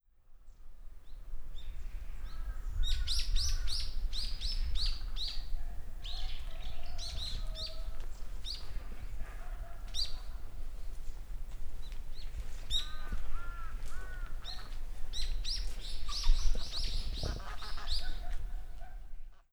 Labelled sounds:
Brown-eared Bulbul (Hypsipetes amaurotis)
- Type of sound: call
- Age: adult
- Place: Cheorwon-gun, Gangwon-do, South Korea
- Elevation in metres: 220
- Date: 2023-02-17 13:00
- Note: Shrieking calls of bird on edge of open woodland; also Large-billed Crow in distance